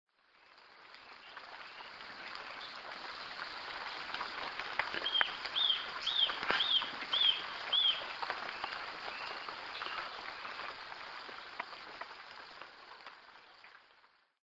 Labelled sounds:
Grey-capped Tyrannulet (Phyllomyias griseocapilla)
- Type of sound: song
- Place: APA Capivari Monos, São Paulo, SP, Brazil
- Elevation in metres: 700
- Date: 2009-09-10 09:00